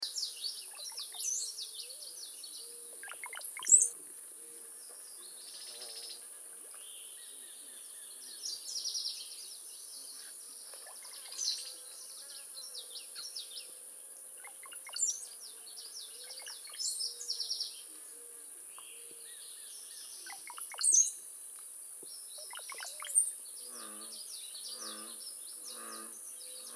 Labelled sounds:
Brown-headed Cowbird (Molothrus ater)
- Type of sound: song
- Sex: male
- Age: adult
- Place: San Bernardino National Wildlife Refuge, Cochise County, Arizona, United States
- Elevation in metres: 1100
- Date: 2022-08-05 11:23
- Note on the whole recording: flock of at least 10 in the canopy of a 15 m cottonwood tree; they did not seem to be out prospecting on the refuge today and are usually done by now, but I assume they are local birds nearing migration